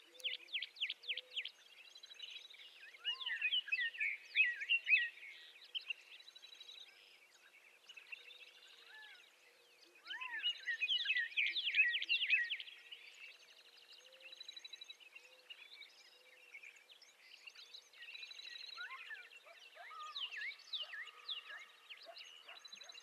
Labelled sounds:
Scott's Oriole (Icterus parisorum)
- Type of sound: dawn song